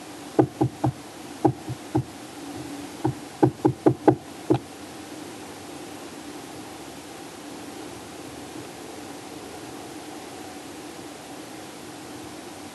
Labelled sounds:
Black Woodpecker (Dryocopus martius)
- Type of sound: drumming